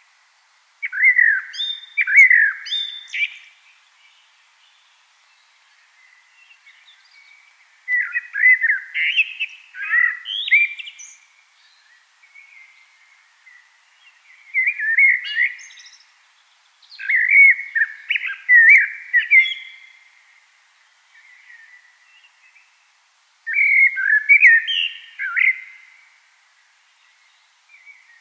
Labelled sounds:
Common Blackbird (Turdus merula)
- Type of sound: song